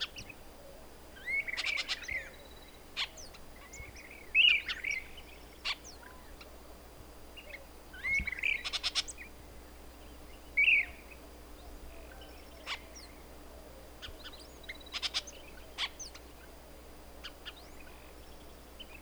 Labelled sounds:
Bullock's Oriole (Icterus bullockii)